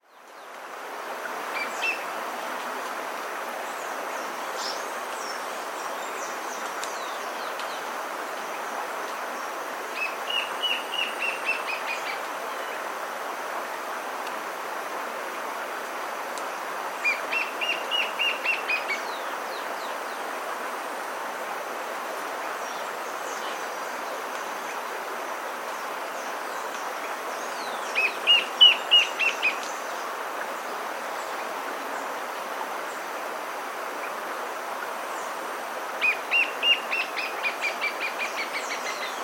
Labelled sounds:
Parker's Antbird (Cercomacroides parkeri)
- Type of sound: song
- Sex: male
- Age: adult
- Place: Memorias del Bosque, Alejandría, Antioquia, Colombia
- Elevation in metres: 1700
- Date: 2020-03-29 08:20